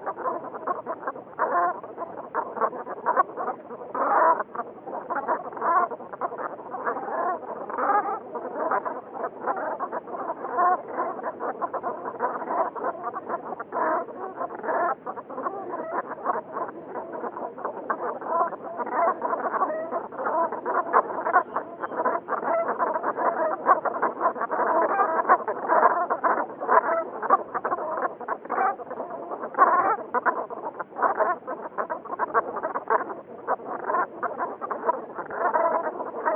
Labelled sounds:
Brant Goose (Branta bernicla)